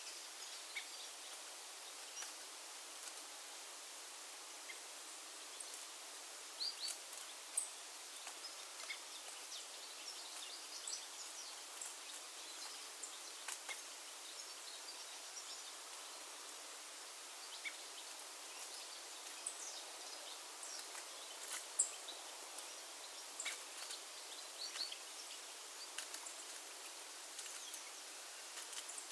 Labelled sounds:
Redwing (Turdus iliacus)
- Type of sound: call